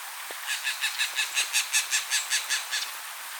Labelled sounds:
Green Jay (Cyanocorax luxuosus)
- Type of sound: call
- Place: Bentsen State Park, Texas, United States
- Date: 2018-11-17 14:45